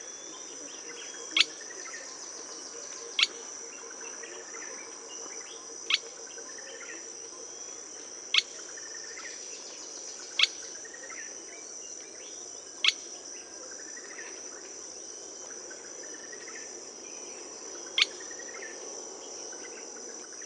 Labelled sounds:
Red-chested Goshawk (Accipiter toussenelii)
- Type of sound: song